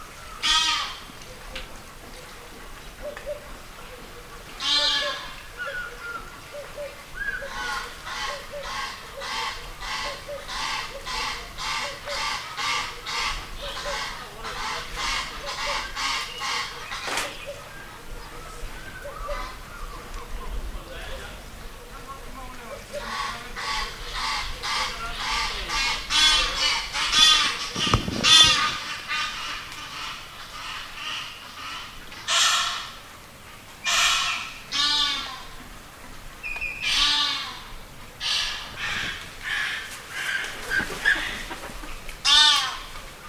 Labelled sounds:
Egyptian Goose (Alopochen aegyptiaca)
- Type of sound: call
- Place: Amora Gedel Park, Awassa, Ethiopia
- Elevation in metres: 1700
- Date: 2019-11-08 08:30
- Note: Recorded with my ZOOM H5 Handy recorder. High Pass Filter applied with Audacity. Amora Gedel Park in Awassa. The park is full of Egyptian goose s making a lot of noise